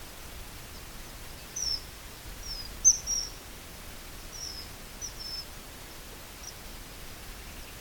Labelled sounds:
Common Kingfisher (Alcedo atthis)
- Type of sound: call, flight call
- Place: Encanyissada, Montsià (near Amposta), Tarragona, Catalunya, Spain
- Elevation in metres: 0
- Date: 2021-09-21 09:10